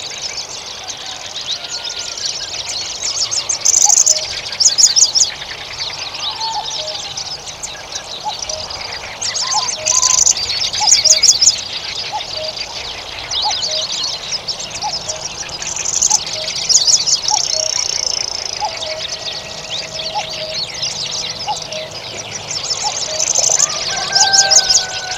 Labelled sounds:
Pallas's Grasshopper Warbler (Helopsaltes certhiola)